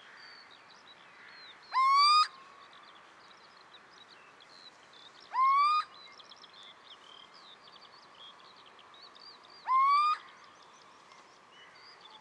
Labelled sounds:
Little Owl (Athene noctua)